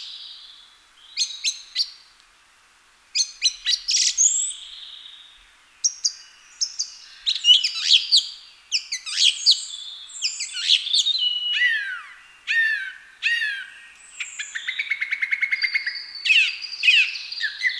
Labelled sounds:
Song Thrush (Turdus philomelos)
- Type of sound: song